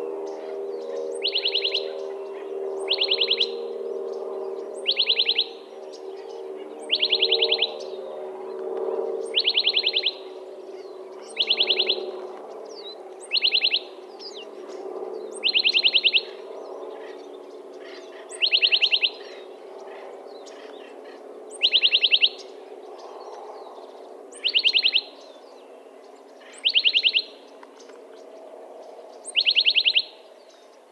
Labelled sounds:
Oak Titmouse (Baeolophus inornatus)
- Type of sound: song